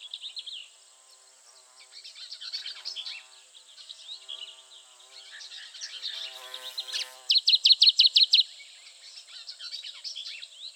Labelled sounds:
Canyon Towhee (Melozone fusca)
- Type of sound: song